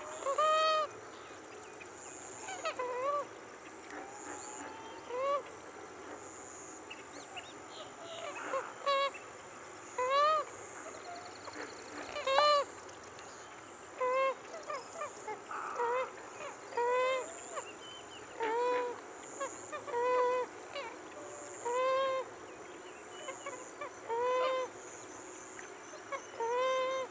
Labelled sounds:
Common Gallinule (Gallinula galeata)
- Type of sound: call